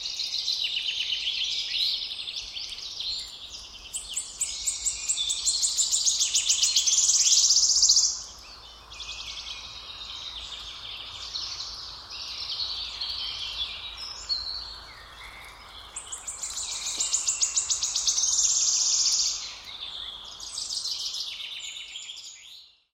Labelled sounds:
Wood Warbler (Phylloscopus sibilatrix)
- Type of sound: song